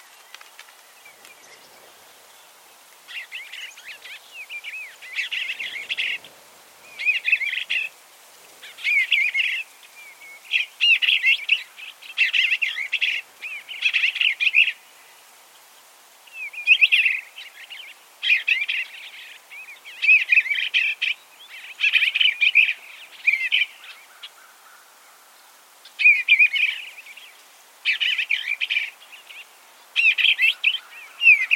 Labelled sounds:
Eastern Bluebird (Sialia sialis)
- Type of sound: song